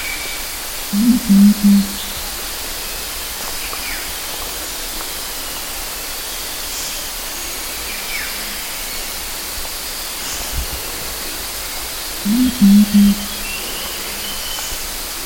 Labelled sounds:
White-bellied Imperial Pigeon (Ducula forsteni)
- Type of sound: call
- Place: Lore Lindu National Park, Sulawesi, Indonesia
- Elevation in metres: 1900
- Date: 2015-09-18 09:00